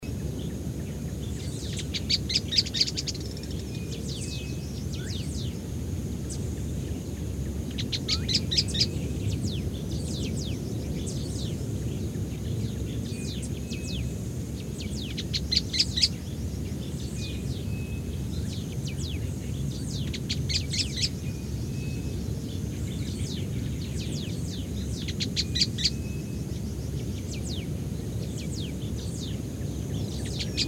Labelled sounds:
Necklaced Spinetail (Synallaxis stictothorax)
- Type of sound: song
- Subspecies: stictothorax
- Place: Guayas: 3 km E Pacoa Beach, Ecuador
- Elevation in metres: 10
- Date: 2003-02-17 06:12